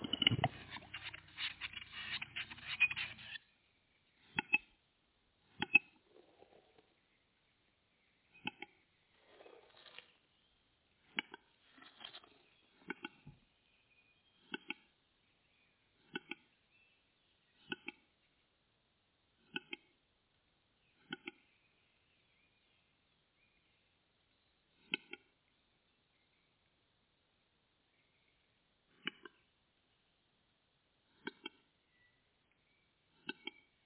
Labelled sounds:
Western Capercaillie (Tetrao urogallus)
- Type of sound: song